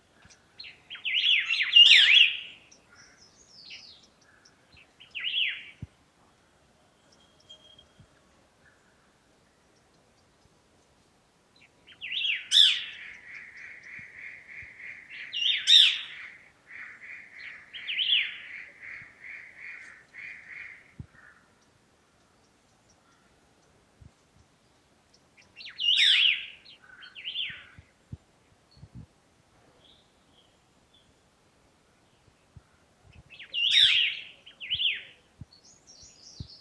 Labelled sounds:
Variegated Laughingthrush (Trochalopteron variegatum)
- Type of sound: call